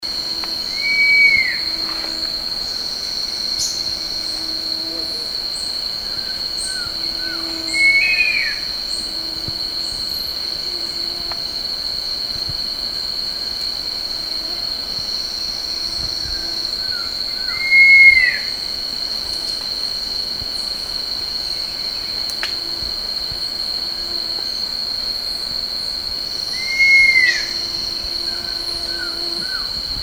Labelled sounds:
Scaled Fruiteater (Ampelioides tschudii)
- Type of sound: song
- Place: RNA Arrierito Antioqueño, Anorí, Antioquia, Colombia
- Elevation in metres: 1750
- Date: 2012-01-30 07:45
- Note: Uploaded this one since it helps document the range of the species